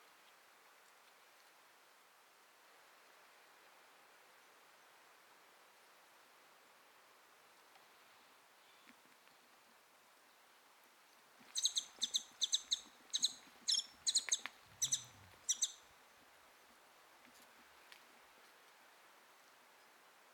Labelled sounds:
Scimitar-billed Woodcreeper (Drymornis bridgesii)